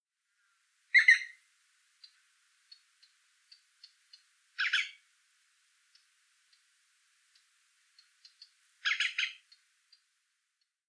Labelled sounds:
European Green Woodpecker (Picus viridis)
- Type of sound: song
- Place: Bressolles, Allier, Auvergne, France
- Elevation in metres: 220
- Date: 2015-07-13 20:42